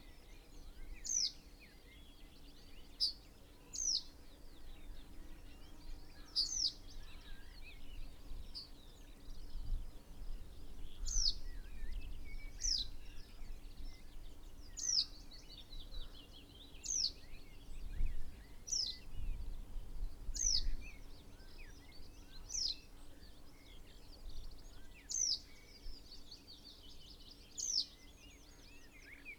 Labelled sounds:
Western Yellow Wagtail (Motacilla flava)